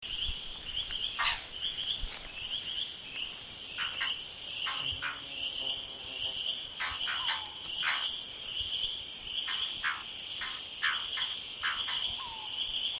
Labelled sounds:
Band-tailed Antshrike (Thamnophilus melanothorax)
- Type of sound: alarm call
- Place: crique Limonade amont, Saül, French Guiana
- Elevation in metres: 200
- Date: 2007-11-13 15:20
- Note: alarm call by a pair